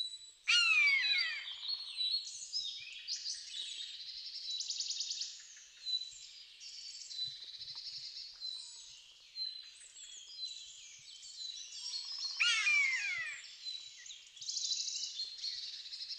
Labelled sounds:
Common Buzzard (Buteo buteo)
- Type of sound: call